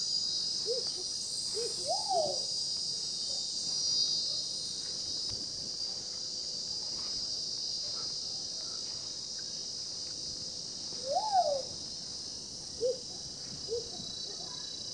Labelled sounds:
African Wood Owl (Strix woodfordii)
- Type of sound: duet, song
- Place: Victoria Falls, Hwange, Matabeleland North Province, Zimbabwe
- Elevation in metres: 950
- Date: 2022-11-24 20:00